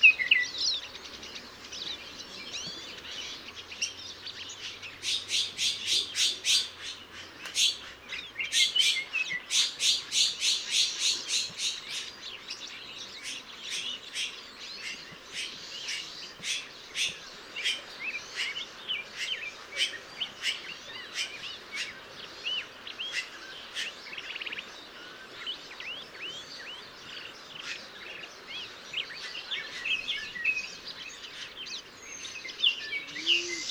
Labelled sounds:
Band-tailed Pigeon (Patagioenas fasciata)